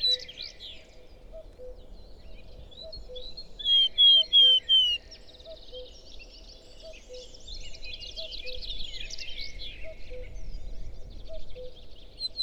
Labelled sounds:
Willow Tit (Poecile montanus)
- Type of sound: song